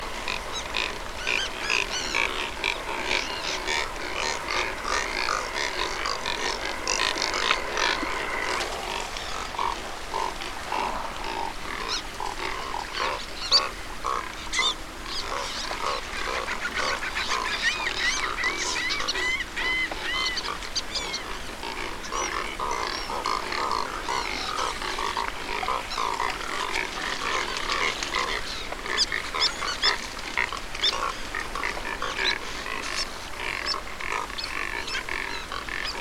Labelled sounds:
Neotropic Cormorant (Nannopterum brasilianum)
- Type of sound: call
- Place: Laguna Unare, Anzoategui, Venezuela
- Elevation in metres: 0
- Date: 2002-08-04 08:30
- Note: ID certainty 100%. (Archiv. tape 159 side A track 42 seq. B)